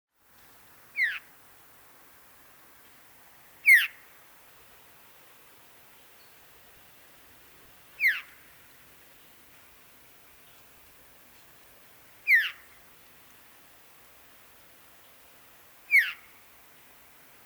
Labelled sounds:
Northern Mockingbird (Mimus polyglottos)
- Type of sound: call
- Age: adult
- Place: Del Mar, San Diego County, California, United States
- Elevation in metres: 60
- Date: 2020-08-15 07:03
- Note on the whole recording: one perched on wire